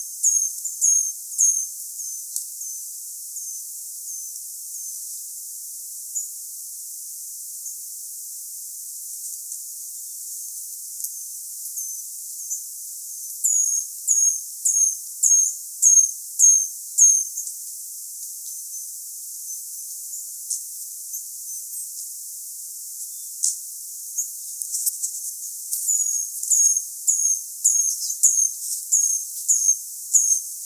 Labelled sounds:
Violet-crowned Hummingbird (Leucolia violiceps)
- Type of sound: song
- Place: El Pedregal Nature Lodge, Álamos, Sonora, Mexico
- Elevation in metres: 420
- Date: 2015-12-17 07:00
- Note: High pass filter (6000Hz, 48dB rolloff). Amplified (42.9dB). 2 birds singing at lek